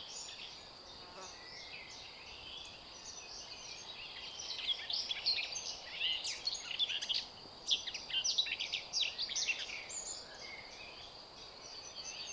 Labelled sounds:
Common Whitethroat (Curruca communis)